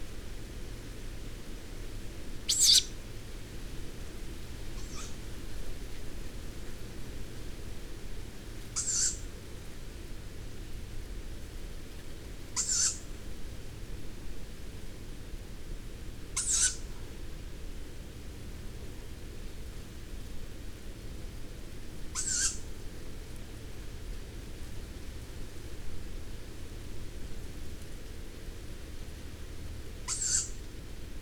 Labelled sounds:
Tawny Owl (Strix aluco)
- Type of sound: call
- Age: juvenile
- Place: Ryedale District (near Helperthorpe), North Yorkshire, England, United Kingdom
- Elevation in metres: 80
- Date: 2012-07-27 22:08
- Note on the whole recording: Tawny owl call ... not filtered ... parabolic ... two fledglings calling ... bit over modulated